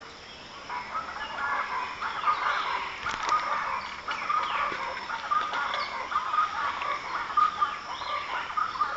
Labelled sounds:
Rufous-vented Chachalaca (Ortalis ruficauda)
- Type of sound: song
- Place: La Soledad Tunnel, 20 km NW Barinitas, Barinas, Venezuela
- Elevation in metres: 1700
- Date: 2011-03-02